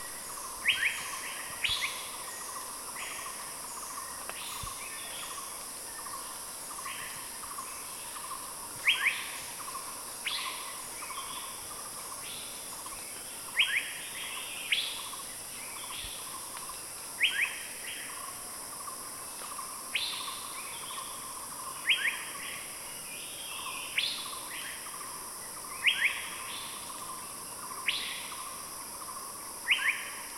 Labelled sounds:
Black-crested Bulbul (Rubigula flaviventris)
- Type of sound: song
- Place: Kaeng Krachan National Park, Panoen Thung Campsite, Thailand
- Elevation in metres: 950
- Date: 2014-03-13 09:00
- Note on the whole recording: A few birds high in trees, at km 28 along road to summit